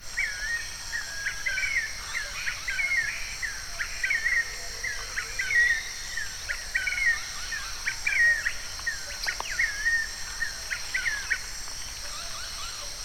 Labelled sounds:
White-fronted Nunbird (Monasa morphoeus)